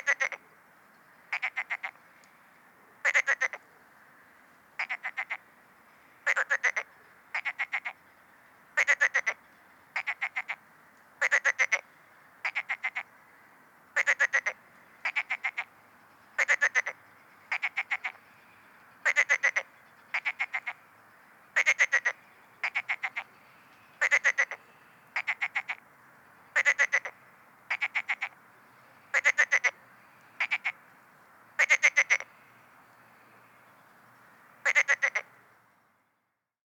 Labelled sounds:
Marsh Frog (Pelophylax ridibundus)
- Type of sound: advertisement call